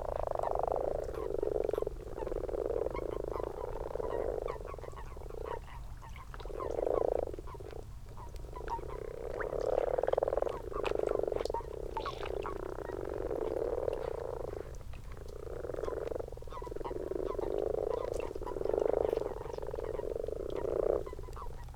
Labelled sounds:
Common Frog (Rana temporaria)
- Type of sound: advertisement call